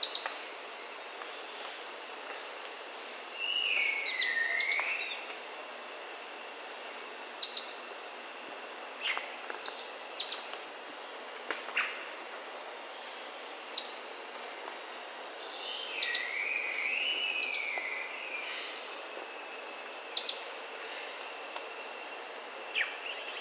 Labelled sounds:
Red-billed Pied Tanager (Lamprospiza melanoleuca)
- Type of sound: call